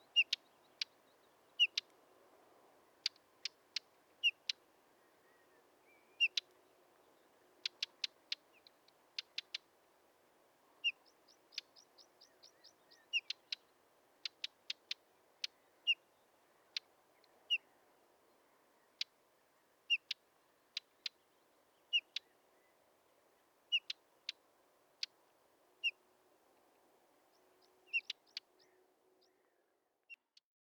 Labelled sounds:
Whinchat (Saxicola rubetra)
- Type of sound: alarm call